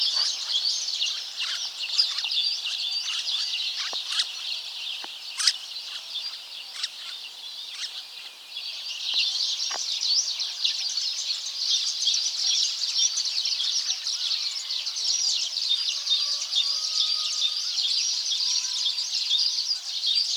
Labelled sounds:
Spanish Sparrow (Passer hispaniolensis)
- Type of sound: call, flight call
- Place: Aljarafe (near Aznalcázar), Sevilla, Andalucía, Spain
- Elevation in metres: 30
- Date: 2018-05-27 11:00